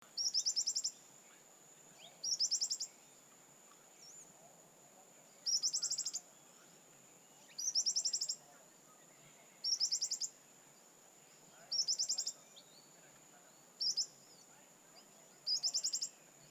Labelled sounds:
White-lored Tyrannulet (Ornithion inerme)
- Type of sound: song
- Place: RPPN Estação Veracel, Porto Seguro, Bahia, Brazil
- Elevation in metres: 90
- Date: 2013-10-19 10:00
- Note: FCF01069 - Fonoteca Casa da Floresta